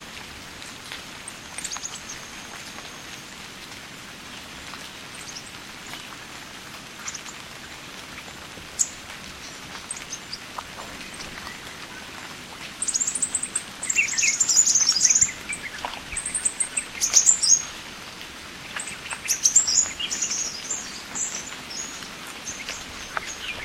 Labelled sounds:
Crimson Sunbird (Aethopyga siparaja)
- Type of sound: call
- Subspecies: siparaja
- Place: Central Catchment Nature Reserve, Singapore
- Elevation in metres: 60
- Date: 2013-08-12 09:00
- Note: From the tower